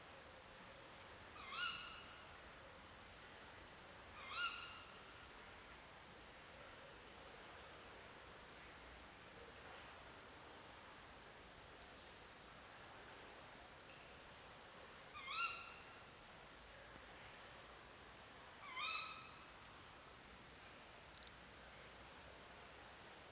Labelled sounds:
Tawny Owl (Strix aluco)